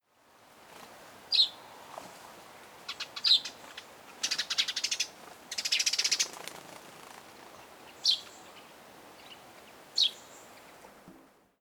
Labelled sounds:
Eurasian Tree Sparrow (Passer montanus)
- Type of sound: call
- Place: Gmina Milicz, Milicz County, Dolnośląskie, Poland
- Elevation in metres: 90
- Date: 2020-10-25 09:55
- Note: Bushes at the edge of a fish pond. ME 66, ZOOM H5